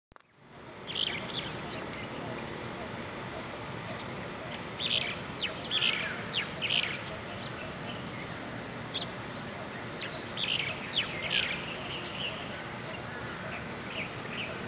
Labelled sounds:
Crested Myna (Acridotheres cristatellus)
- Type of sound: call
- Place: Clark, Mabalacat City, Pampanga, Central Luzon, Philippines
- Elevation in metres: 200
- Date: 2014-01-12 00:00
- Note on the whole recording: A single bird is calling from the lower branches of a Casuarina equisetifolia standing in an open, resort-type habitation